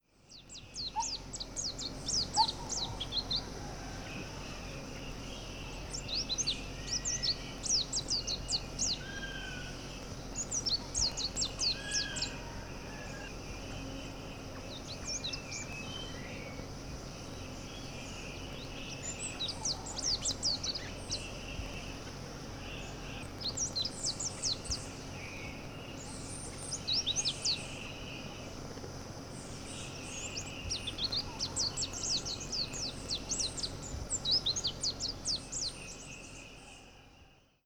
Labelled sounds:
Warbling White-eye (Zosterops japonicus)
- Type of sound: song
- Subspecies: vulcani
- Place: Mount Apo National Park, Mindanao, Philippines
- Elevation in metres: 915
- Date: 1985-03-20 16:00